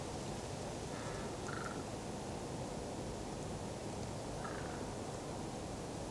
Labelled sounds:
Carrion Crow (Corvus corone)
- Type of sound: call, flight call, nocturnal flight call
- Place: Wijk bij Duurstede, Utrecht, Netherlands
- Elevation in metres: 4
- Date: 2021-01-31 01:18
- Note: Posted as mystery, possible Carrion Crow first, hence the species name in the filename. The call seems a little on the 'light side' for a Northern Raven. Nocturnal migration. Recorded from backyard. Olympus LS12 with 2 Primo EM172 mics